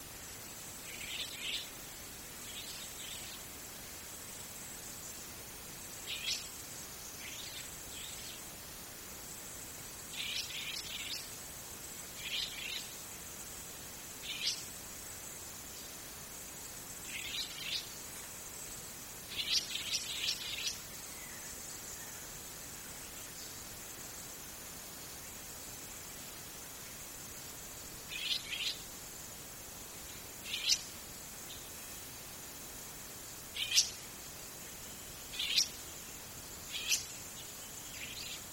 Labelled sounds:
Finsch's Bulbul (Iole finschii)
- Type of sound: song
- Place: Taman Negara, Sungai Relau, Merapoh, Pahang, Malaysia
- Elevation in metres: 180
- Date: 2015-03-25 16:00